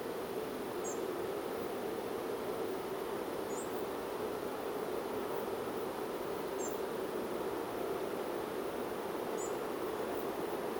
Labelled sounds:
European Robin (Erithacus rubecula)
- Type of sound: nocturnal flight call
- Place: Saint-Rambert-d'Albon, Drôme, Auvergne-Rhône-Alpes, France
- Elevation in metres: 160
- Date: 2019-09-26 23:00